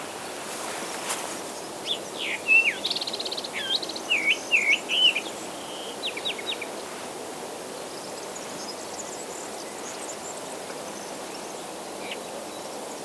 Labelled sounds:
Western Orphean Warbler (Curruca hortensis)
- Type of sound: song
- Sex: male
- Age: adult
- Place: Parque Forestal de Valdebebas-Felipe VI (near Madrid), Madrid, Comunidad de Madrid, Spain
- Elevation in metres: 700
- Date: 2021-04-18 09:30
- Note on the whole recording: Singing from a bush, in a mediterranean landscape